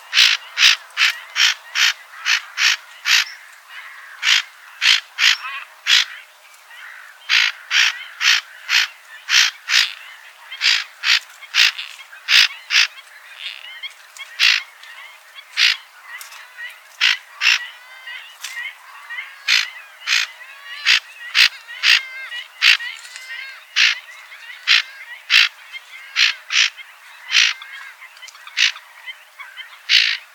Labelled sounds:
Eurasian Reed Warbler (Acrocephalus scirpaceus)
- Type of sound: call